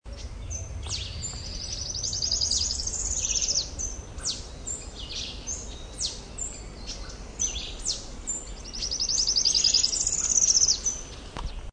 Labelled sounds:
Tropical Parula (Setophaga pitiayumi)
- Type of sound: song
- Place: Garruchos, Santo Tomé Department, Corrientes, Argentina
- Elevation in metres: 80
- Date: 1984-10-14 10:00